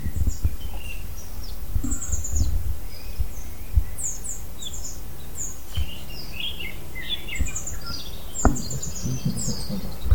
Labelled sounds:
Brassy-breasted Tanager (Tangara desmaresti)
- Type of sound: song
- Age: adult
- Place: Itamonte, Minas Gerais, Brazil
- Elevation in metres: 2100
- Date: 2021-09-24 9:19